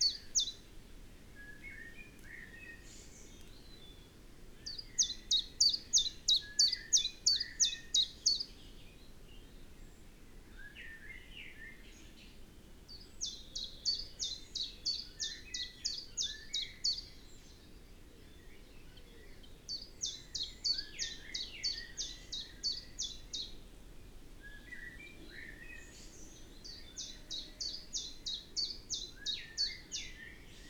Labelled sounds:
Common Chiffchaff (Phylloscopus collybita)
- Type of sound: song